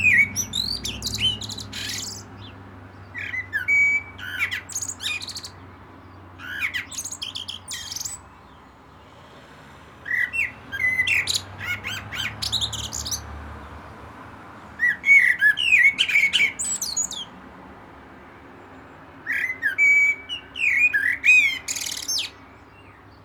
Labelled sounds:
Common Blackbird (Turdus merula)
- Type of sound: song